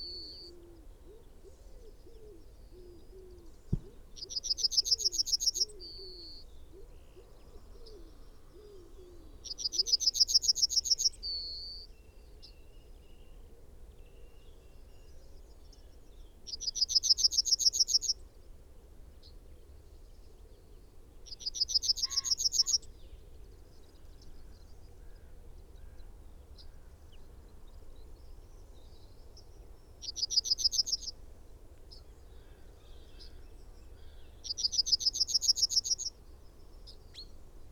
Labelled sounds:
Yellowhammer (Emberiza citrinella)